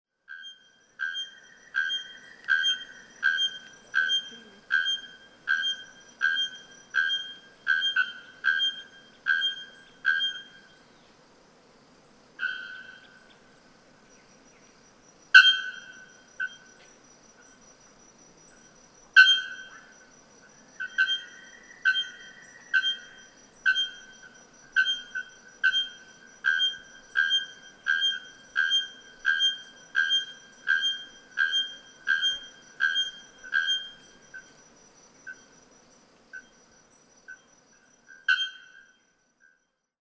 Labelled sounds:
Bare-throated Bellbird (Procnias nudicollis)
- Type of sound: canto
- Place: Próximo à comunidade de Riozinho, Guaratuba-PR, Paraná, Brazil
- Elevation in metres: 30
- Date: 2017-08-03 10:05
- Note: remarks:Macho adulto; habitat:Restinga; recorder:Sony PCM-M10; microphone:Sennheiser ME-066; volume setting:6.; weather:Ensolarado